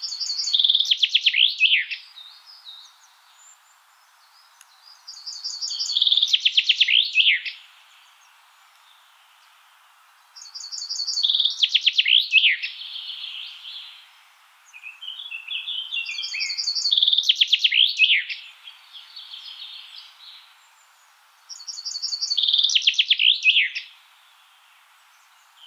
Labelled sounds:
Common Chaffinch (Fringilla coelebs)
- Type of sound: song